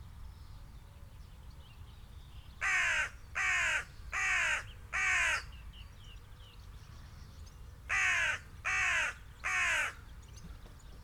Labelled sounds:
Carrion Crow (Corvus corone)
- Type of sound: call
- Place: Ryedale District (near Helperthorpe), North Yorkshire, England, United Kingdom
- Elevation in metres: 80
- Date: 2016-04-06 15:34
- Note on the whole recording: Crow calls ... not filtered ... parabolic ...windy ... background noise